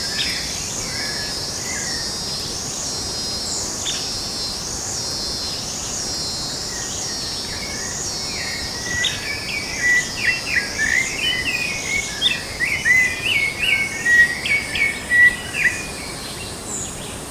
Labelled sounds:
Rufous-bellied Thrush (Turdus rufiventris)
- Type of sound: song